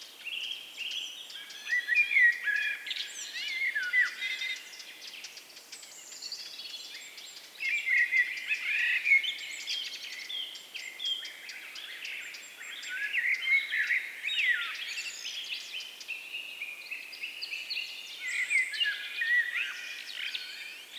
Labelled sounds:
Common Blackbird (Turdus merula)
- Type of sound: song